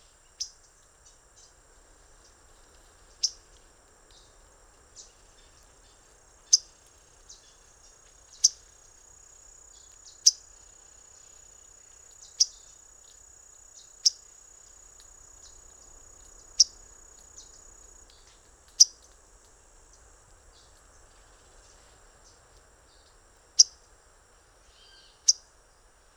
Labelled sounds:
Northern Waterthrush (Parkesia noveboracensis)
- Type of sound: call